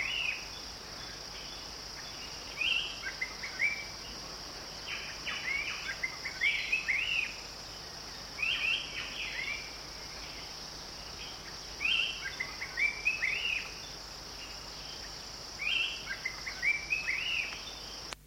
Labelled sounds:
Yellow-browed Bulbul (Acritillas indica)
- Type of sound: song